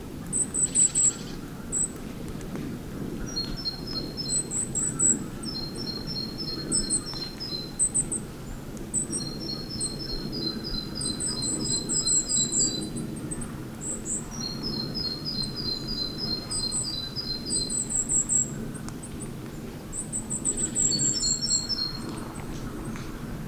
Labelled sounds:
Goldcrest (Regulus regulus)
- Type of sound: call
- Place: Kalmthout, Antwerpen, Vlaanderen, Belgium
- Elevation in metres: 30
- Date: 2018-01-21 09:00